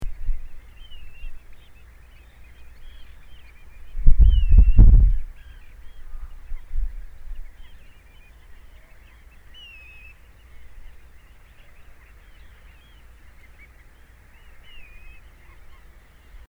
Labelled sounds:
Grey Plover (Pluvialis squatarola)
- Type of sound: flight call
- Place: King's Lynn and West Norfolk District, Norfolk, England, United Kingdom
- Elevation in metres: 0
- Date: 2020-08-06 07:30